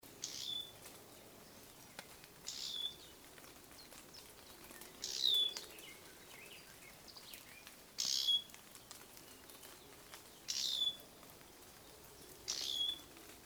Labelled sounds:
Blyth's Reed Warbler (Acrocephalus dumetorum)
- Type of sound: alarm call
- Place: Neretas pagasts, Nereta Municipality, Latvia
- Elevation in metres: 100
- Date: 2016-07-07 07:07